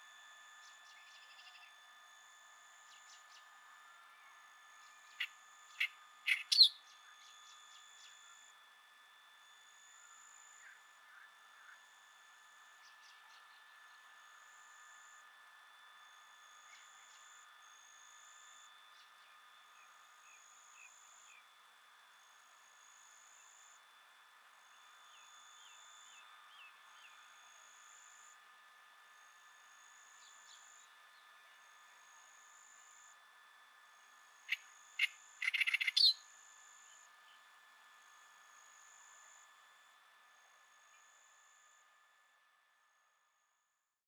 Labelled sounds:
Clamorous Reed Warbler (Acrocephalus stentoreus)
- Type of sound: subsong